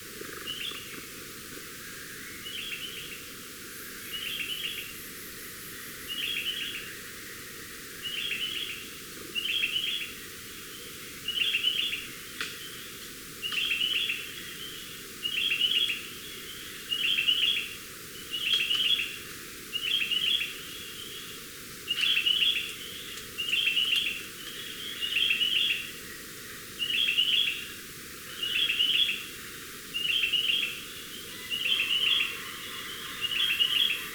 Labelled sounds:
Dapple-throat (Arcanator orostruthus)
- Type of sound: call
- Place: Suni camp, Chita Forest, southern Udzungwa Scarp, Tanzania
- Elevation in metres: 1502
- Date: 2019-07-10 18:41
- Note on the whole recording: Volume increase applied using Audacity. Also, applied a Stop band filter. Two or more birds calling